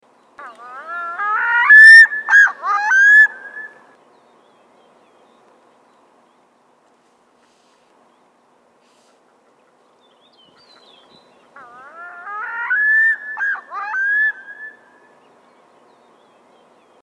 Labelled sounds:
Pacific Loon (Gavia pacifica)
- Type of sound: song
- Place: Barrow, North Slope, Alaska, United States
- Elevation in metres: 0
- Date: 2015-06-13 14:56
- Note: Presumably the male of the pair